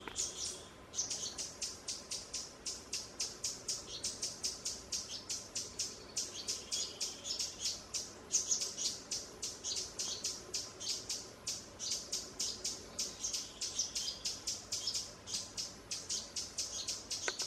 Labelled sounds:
Ovenbird (Seiurus aurocapilla)
- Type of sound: song
- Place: Lago Sac Peten, finca HarmonyStation, Remate, Petén, Guatemala
- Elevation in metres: 120
- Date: 2016-10-12 03:30